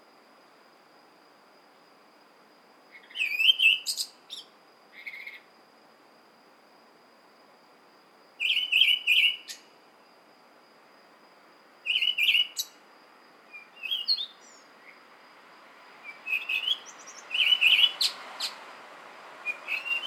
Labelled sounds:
Olive Thrush (Turdus olivaceus)
- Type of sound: dawn song